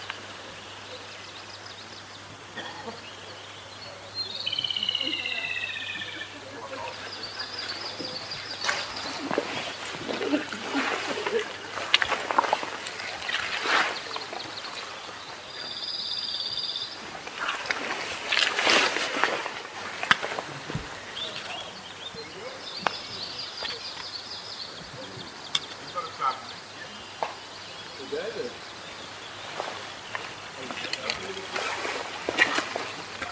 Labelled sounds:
Rufous-tailed Robin (Larvivora sibilans)
- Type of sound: song